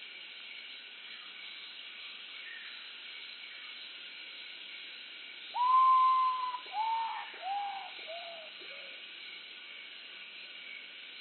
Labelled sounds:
Common Potoo (Nyctibius griseus)
- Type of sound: song